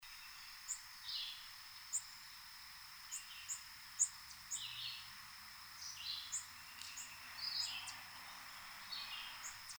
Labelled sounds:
American Yellow Warbler (Setophaga aestiva)
- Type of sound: flight call
- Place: Palmyra, NJ, United States
- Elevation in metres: 0
- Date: 2014-06-21 18:00